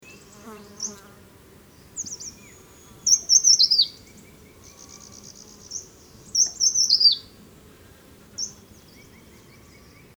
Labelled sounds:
Chestnut-headed Tesia (Cettia castaneocoronata)
- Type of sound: song
- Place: Eaglenest Pass, Eaglenest WLS, Arunachal Pradesh, India
- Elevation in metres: 2800
- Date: 2019-04-24 09:30